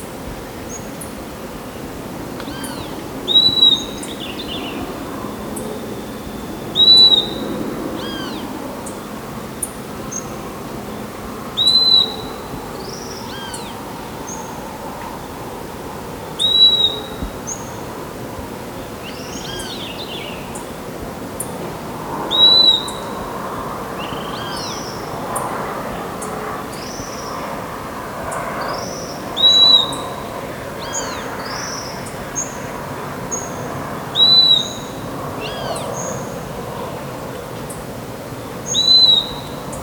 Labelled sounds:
Southern Beardless Tyrannulet (Camptostoma obsoletum)
- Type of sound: call